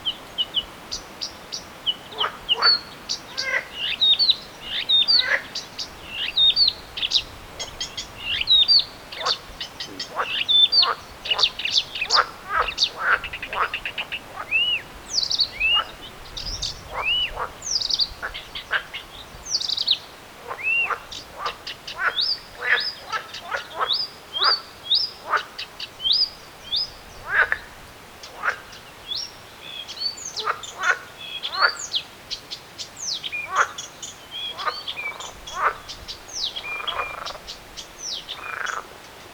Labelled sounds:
Blyth's Reed Warbler (Acrocephalus dumetorum)
- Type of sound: song
- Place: Gedser, Frisenfelt pond, Denmark
- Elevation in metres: 4
- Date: 2014-05-26 12:49
- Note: Background frog is the edible frog (Rana esculenta)